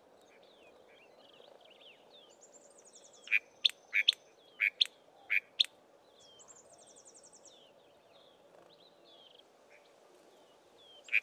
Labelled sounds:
Chinspot Batis (Batis molitor)
- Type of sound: song